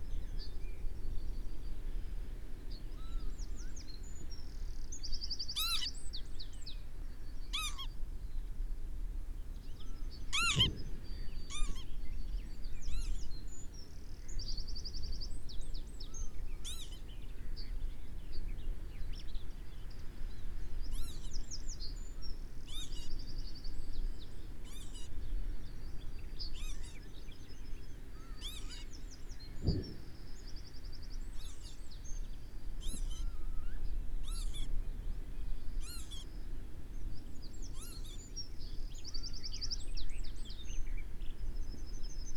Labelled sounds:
Northern Lapwing (Vanellus vanellus)
- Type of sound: call